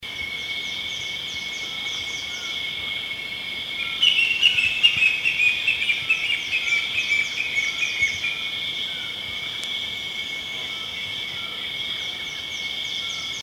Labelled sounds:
Strong-billed Woodcreeper (Xiphocolaptes promeropirhynchus)
- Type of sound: song
- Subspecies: orenocensis
- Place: Napo: Napo Galeras, Ecuador
- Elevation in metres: 1175
- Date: 2005-10-01 05:55